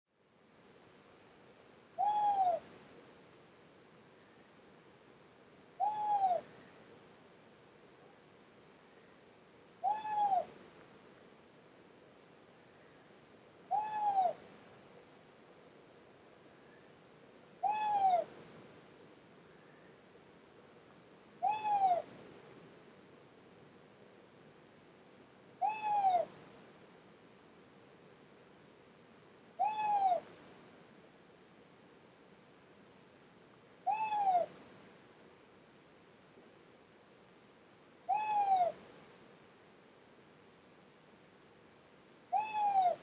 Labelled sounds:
Japanese Scops Owl (Otus semitorques)
- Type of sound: call
- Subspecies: pryeri
- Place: Kunigami, Kunigami-gun, Okinawa, Japan
- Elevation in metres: 10
- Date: 2019-04-12 19:00